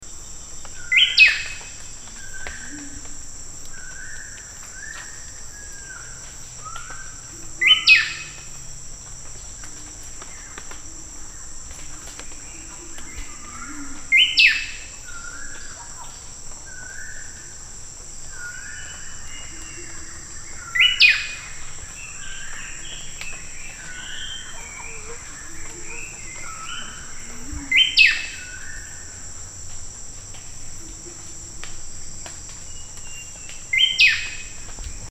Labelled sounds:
Black-sided Robin (Poecilodryas hypoleuca)
- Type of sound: song
- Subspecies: hermani
- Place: Nimbokrang, Papua, Indonesia
- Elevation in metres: 70
- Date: 2014-07-28 07:45